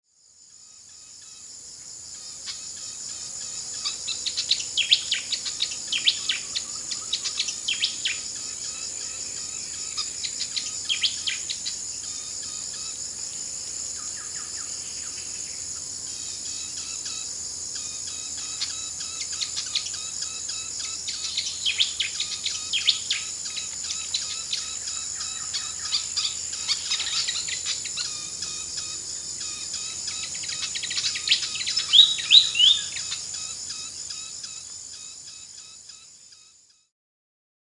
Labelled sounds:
Malaysian Pied Fantail (Rhipidura javanica)
- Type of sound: song
- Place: Tawau Hills, Sabah, Borneo, Malaysia
- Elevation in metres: 300